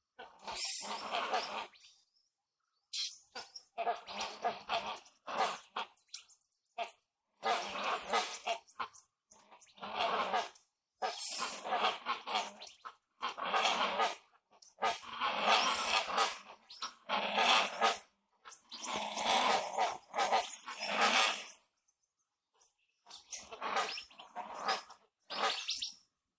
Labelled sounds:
Great Hornbill (Buceros bicornis)